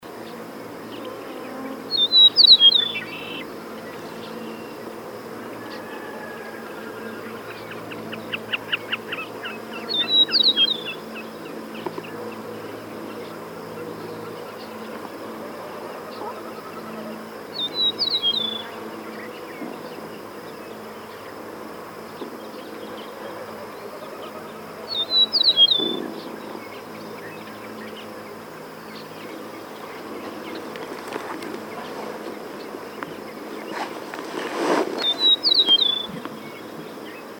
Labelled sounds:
Eastern Meadowlark (Sturnella magna)
- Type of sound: song
- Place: Day, Modoc County, California, United States
- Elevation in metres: 1100
- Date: 2018-06-18 10:40
- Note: First record of this species for California; song confirms visual ID as NOT being of the western ("Lillian's") subspecies, which one might have supposed much more likely to be the first to be found in CA